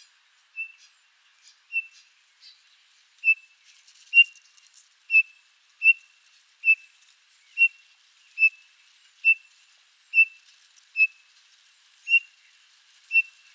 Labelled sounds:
Townsend's Solitaire (Myadestes townsendi)
- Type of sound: call